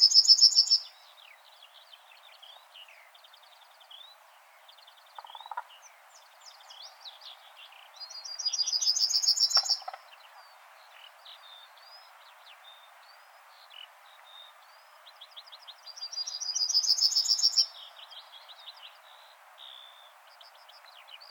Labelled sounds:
Yellowhammer (Emberiza citrinella)
- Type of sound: song